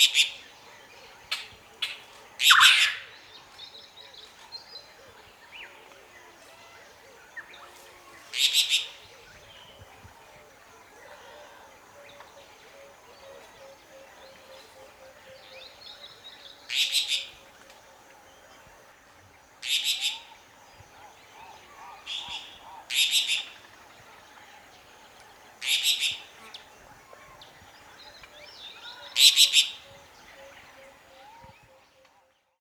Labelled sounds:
Yellow-billed Shrike (Corvinella corvina)
- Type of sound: call